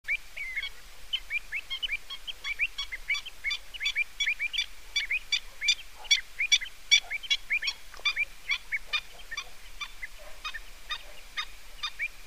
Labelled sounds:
Black-winged Stilt (Himantopus himantopus)
- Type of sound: call
- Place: salinas de bonanza, sanlúcar de barrameda, cádiz, andalucía, Spain
- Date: 2016-08-07